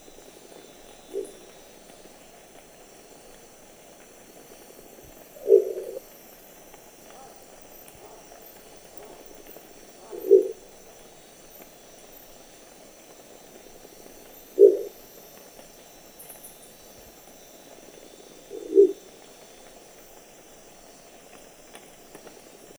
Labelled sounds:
Crested Owl (Lophostrix cristata)
- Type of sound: canto